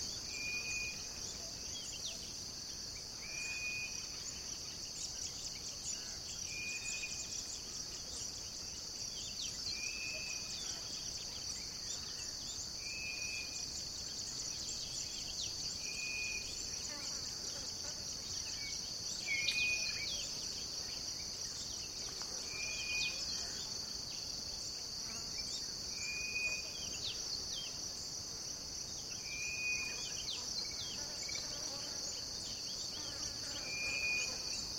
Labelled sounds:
Brubru (Nilaus afer)
- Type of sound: song
- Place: Lusaka East Forest Reserve, Zambia
- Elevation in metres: 1300
- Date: 2014-12-24 08:30